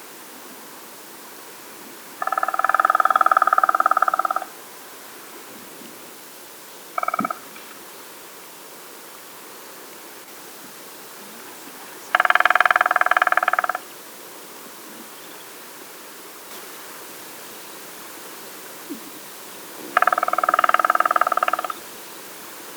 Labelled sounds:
Grey-headed Woodpecker (Picus canus)
- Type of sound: drumming